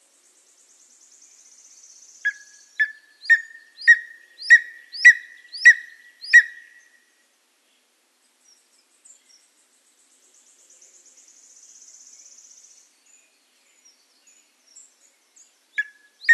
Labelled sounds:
Greater Spotted Eagle (Clanga clanga)
- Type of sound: call